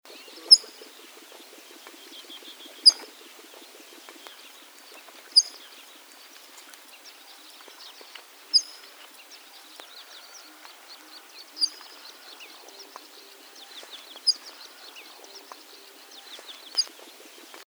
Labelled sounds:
Bengal Florican (Houbaropsis bengalensis)
- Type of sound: flight call
- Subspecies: blandini
- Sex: male
- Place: Prolay, Kouk Thlok Kraom, Cambodia
- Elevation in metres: 20
- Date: 2013-03-13 07:00
- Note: Male flying off from an area of tall grass where it had been displaying earlier